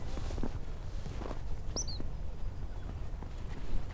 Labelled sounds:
Spotted Sandpiper (Actitis macularius)
- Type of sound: call
- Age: adult
- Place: Plön (near Heikendorf), Schleswig-Holstein, Germany
- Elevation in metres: 0
- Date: 2021-02-16 13:00